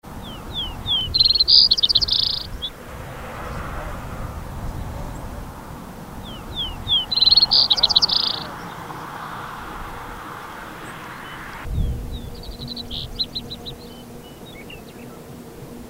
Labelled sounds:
Vesper Sparrow (Pooecetes gramineus)
- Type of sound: song
- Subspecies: confinis
- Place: Craig, Colorado, United States
- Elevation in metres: 1500
- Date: 2010-04-20
- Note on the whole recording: At least seven birds here, recordings from multiple birds over a ten minute period close to the road. Open scrub and bush habitat with thick ground cover